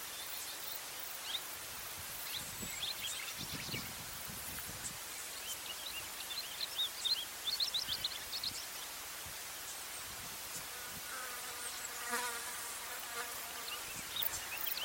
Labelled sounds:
Thekla's Lark (Galerida theklae)
- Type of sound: song